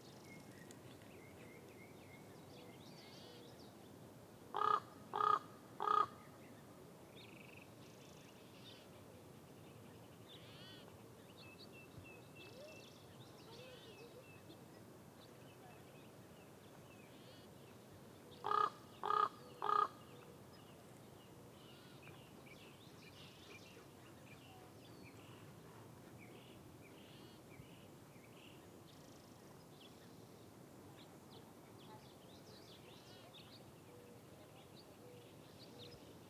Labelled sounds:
Northern Raven (Corvus corax)
- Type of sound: call